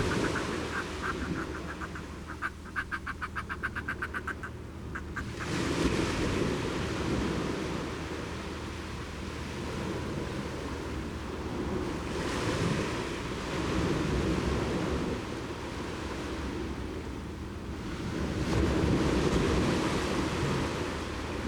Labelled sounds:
Northern Fulmar (Fulmarus glacialis)
- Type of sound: call